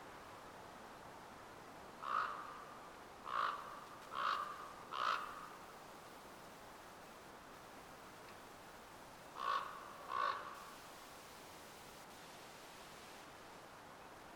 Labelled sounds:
Northern Raven (Corvus corax)
- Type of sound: call